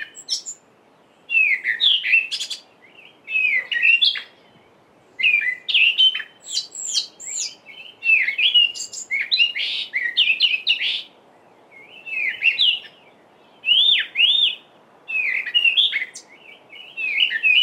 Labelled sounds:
Cape Robin-Chat (Cossypha caffra)
- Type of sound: dawn song